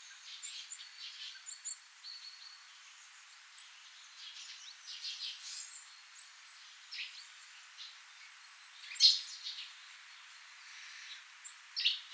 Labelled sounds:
Goldcrest (Regulus regulus)
- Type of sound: call